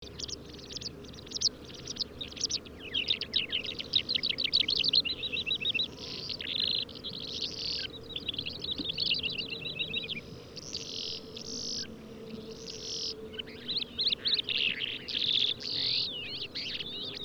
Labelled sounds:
Calandra Lark (Melanocorypha calandra)
- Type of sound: song
- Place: Tierra de Trujillo (near Trujillo), Cáceres, Extremadura, Spain
- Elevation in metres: 400
- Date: 2012-03-30 12:30